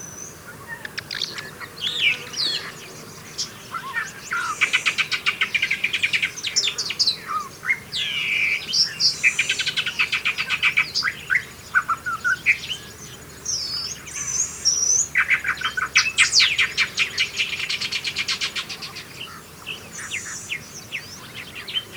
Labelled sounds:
Long-tailed Mockingbird (Mimus longicaudatus)
- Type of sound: song